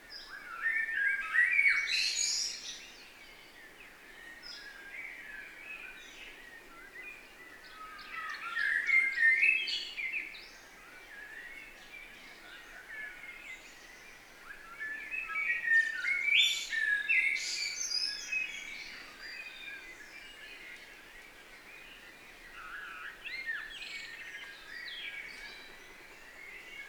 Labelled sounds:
Common Blackbird (Turdus merula)
- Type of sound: song